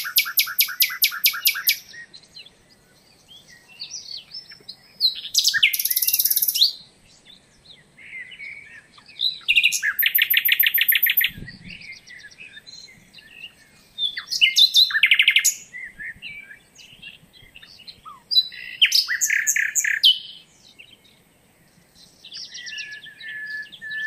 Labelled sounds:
Common Nightingale (Luscinia megarhynchos)
- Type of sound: song